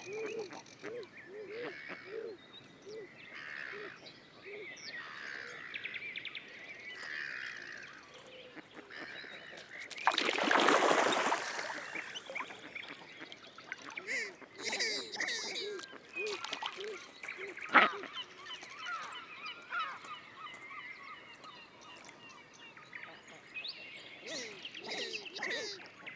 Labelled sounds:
Red-breasted Merganser (Mergus serrator)
- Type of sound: song